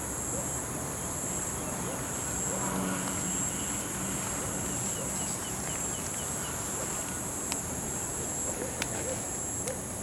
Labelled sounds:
Eurasian Wryneck (Jynx torquilla)
- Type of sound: song